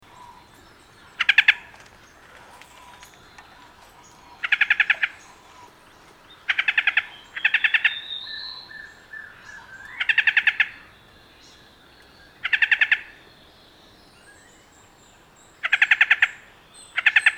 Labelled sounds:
Henna-hooded Foliage-gleaner (Clibanornis erythrocephalus)
- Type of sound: song
- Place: Jorupe reserve, east of Macará, Loja, Ecuador
- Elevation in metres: 700
- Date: 2013-01-24 11:45
- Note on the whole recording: song in response to playback from a bird low in the dense understory of tall dry forest